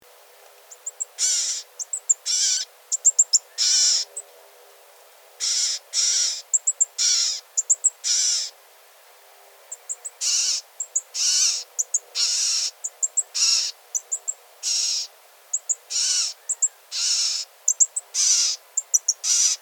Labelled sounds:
Black-tailed Gnatcatcher (Polioptila melanura)
- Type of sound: song
- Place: Saguaro National Park, Western Unit, Pima Co., Arizona, United States
- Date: 2008-02-22 14:00